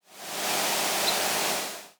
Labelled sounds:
Ortolan Bunting (Emberiza hortulana)
- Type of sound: nocturnal flight call
- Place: Cordes-sur-Ciel, Tarn, Occitanie, France
- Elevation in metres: 280
- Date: 2022-09-02 02:15
- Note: High-pass filtered. hd-p2 + clippy em272 + pro mini parabolic